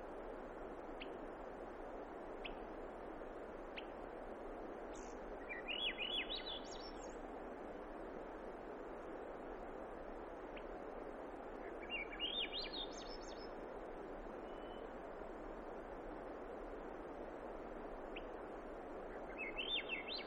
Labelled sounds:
Swainson's Thrush (Catharus ustulatus)
- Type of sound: song